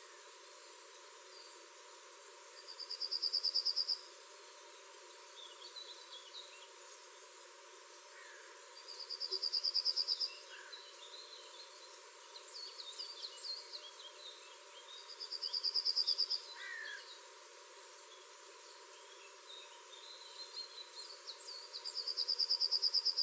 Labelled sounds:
Eurasian Blackcap (Sylvia atricapilla)
- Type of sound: song